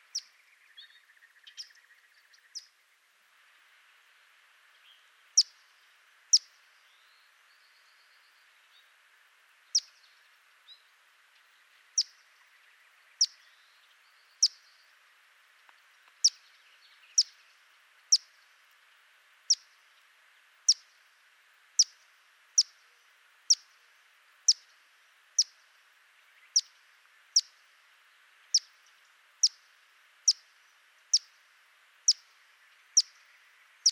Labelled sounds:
Rivoli's Hummingbird (Eugenes fulgens)
- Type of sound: call